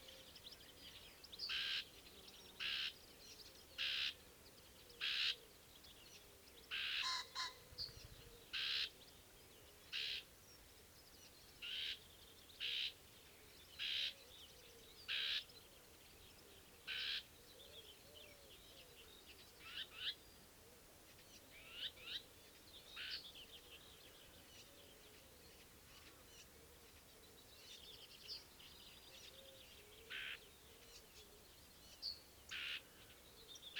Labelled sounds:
Common Whitethroat (Curruca communis)
- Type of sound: call